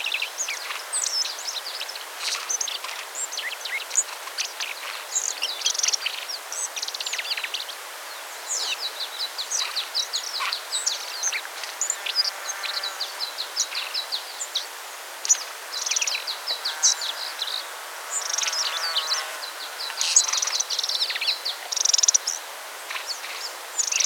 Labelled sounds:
White-throated Redstart (Phoenicurus schisticeps)
- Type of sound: subsong